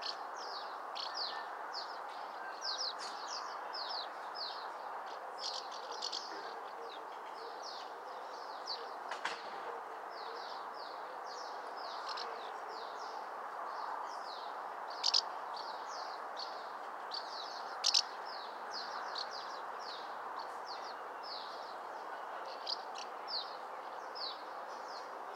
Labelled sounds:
Common House Martin (Delichon urbicum)
- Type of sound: flight call